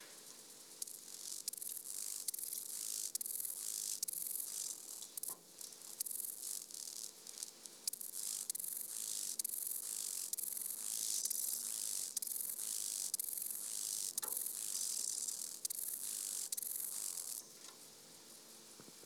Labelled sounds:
Lesser Marsh Grasshopper (Chorthippus albomarginatus)
- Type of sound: courtship song
- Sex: male
- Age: adult
- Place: laboratory breeding at the RWTH Aachen (origin of specimens: Germany), Germany
- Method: studio recording